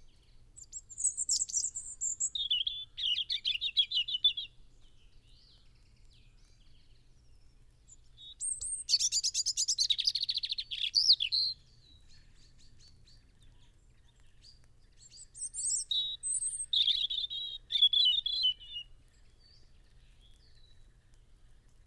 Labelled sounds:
European Robin (Erithacus rubecula)
- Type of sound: song